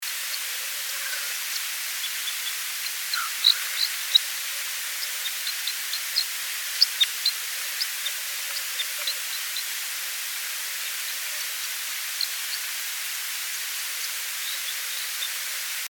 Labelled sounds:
Red Crossbill (Loxia curvirostra)
- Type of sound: flight call, song
- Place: Hamra Nationalpark, Sweden
- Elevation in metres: 420
- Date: 2021-03-31 08:35